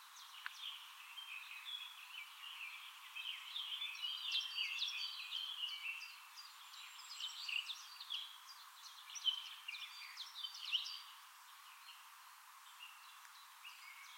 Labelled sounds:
Eurasian Blackcap (Sylvia atricapilla)
- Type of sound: song